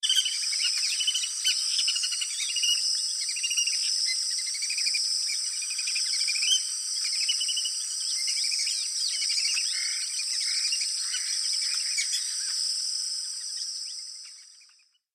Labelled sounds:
Black-bellied Whistling Duck (Dendrocygna autumnalis)
- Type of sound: call
- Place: Reserva Ecológica de Guapi Açu (REGUA), RJ, Brazil
- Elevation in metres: 30
- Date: 2015-10-22 06:10